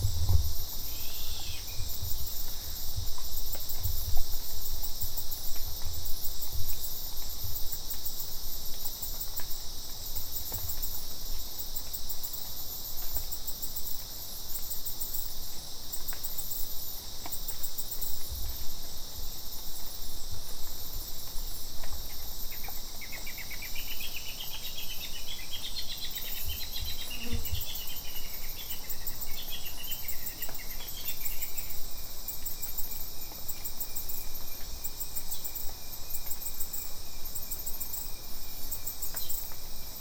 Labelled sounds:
Woodford's Rail (Hypotaenidia woodfordi)
- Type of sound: call, song
- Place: Haodaikirio Homestay, Letei, Kwaimela - Radefasu, Malaita Province, Solomon Islands
- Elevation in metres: 380
- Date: 2023-08-04 11:30
- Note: Malaitan taxon